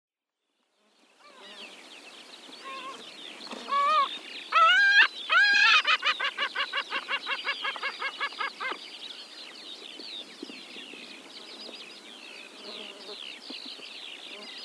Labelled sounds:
Lesser Black-backed Gull (Larus fuscus)
- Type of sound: song, flight call
- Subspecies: barabensis
- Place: Korgalzhyn region, Akmola, Kazakhstan
- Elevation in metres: 320
- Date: 2013-06-09 09:13
- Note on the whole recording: Song and call in flight